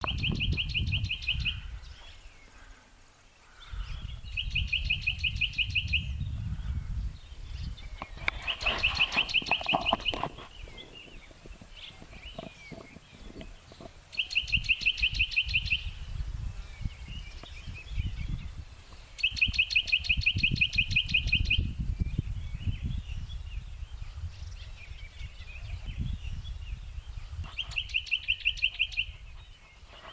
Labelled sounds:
Ashy Tit (Melaniparus cinerascens)
- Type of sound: call
- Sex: male
- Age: adult
- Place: Picnic site 5, Soetdoring NR, Free State, South Africa
- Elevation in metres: 1300
- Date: 2022-01-07 08:00